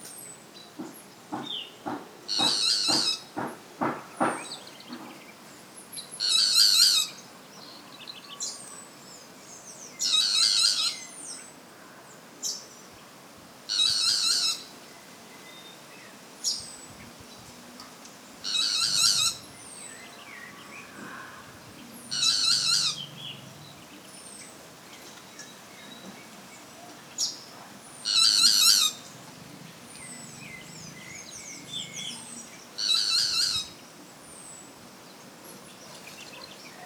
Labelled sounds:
Boat-billed Flycatcher (Megarynchus pitangua)
- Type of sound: song